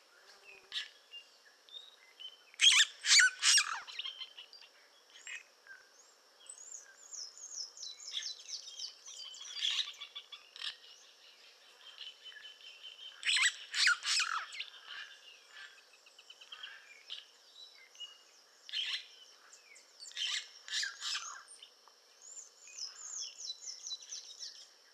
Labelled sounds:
Yellow-rumped Cacique (Cacicus cela)